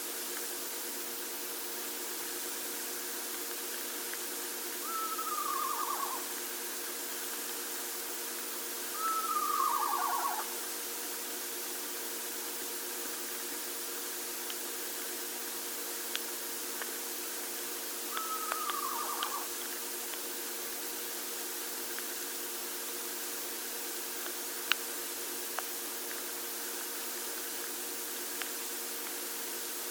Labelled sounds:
Eastern Screech Owl (Megascops asio)
- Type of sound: song